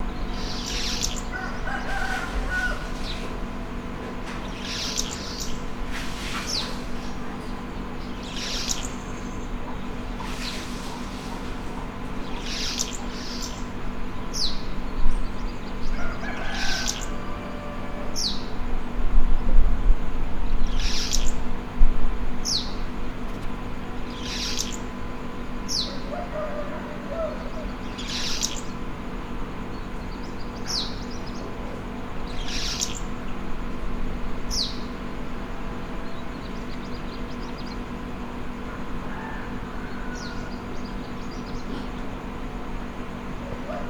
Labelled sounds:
Mascarene Martin (Phedina borbonica)
- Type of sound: call, song
- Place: Ambanja, Diana, Antsiranana Province, Madagascar
- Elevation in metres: 50
- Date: 2020-11-27 08:20
- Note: Recording made inside of a garage, giving weird acoustics